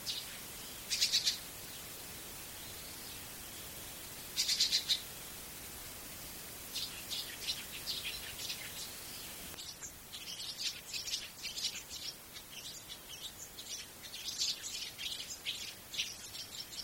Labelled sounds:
Grey-breasted Spiderhunter (Arachnothera modesta)